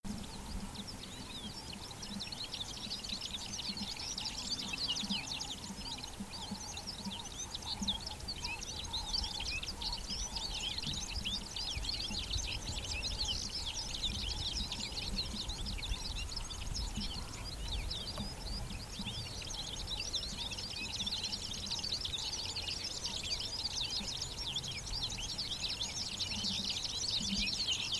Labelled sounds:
Cape Canary (Serinus canicollis)
- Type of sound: song
- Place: Grahamstown, Western District, Eastern Cape, South Africa
- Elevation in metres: 550
- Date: 2015-08-15 09:30
- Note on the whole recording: A small flock of these birds seen calling from the top of a small bush